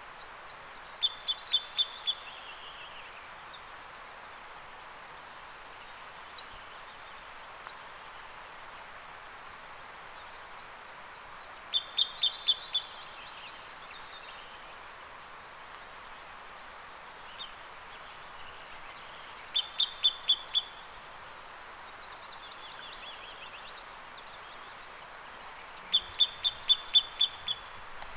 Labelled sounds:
Parrot Crossbill (Loxia pytyopsittacus)
- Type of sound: song